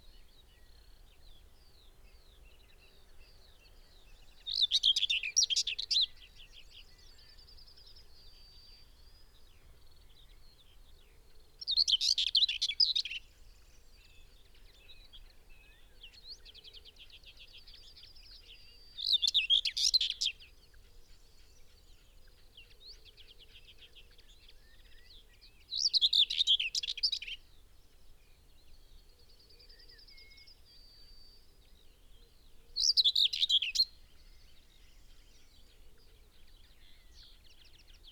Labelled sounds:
Common Whitethroat (Curruca communis)